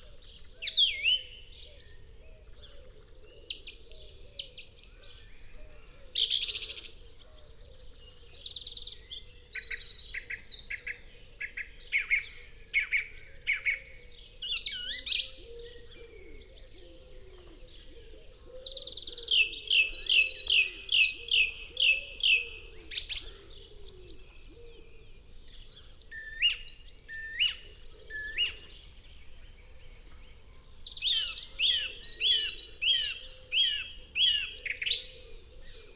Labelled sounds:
Song Thrush (Turdus philomelos)